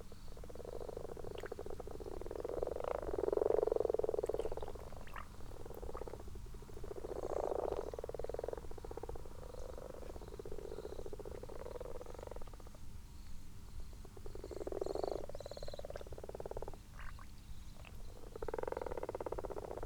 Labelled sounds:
Common Frog (Rana temporaria)
- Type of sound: advertisement call